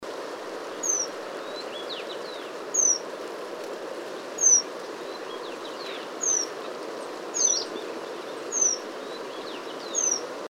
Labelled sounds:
White-crowned Penduline Tit (Remiz coronatus)
- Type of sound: call
- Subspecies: coronatus
- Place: near Uliastai, Mongolia
- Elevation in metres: 2560
- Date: 2013-05-29 09:14